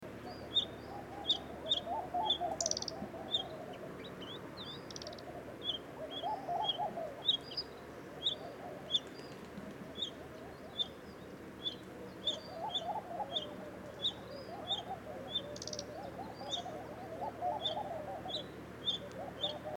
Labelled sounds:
Red-breasted Flycatcher (Ficedula parva)
- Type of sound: alarm call
- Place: Hilf: orchard, Oman
- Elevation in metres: 50
- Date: 2010-02-07 09:55